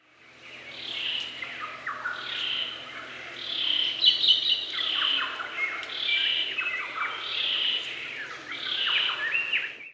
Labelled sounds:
Varied Triller (Lalage leucomela)
- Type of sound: song
- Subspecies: leucomela
- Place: Daintree National Park (near Kimberley), Queensland, Australia
- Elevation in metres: 160
- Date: 2013-11-02 07:00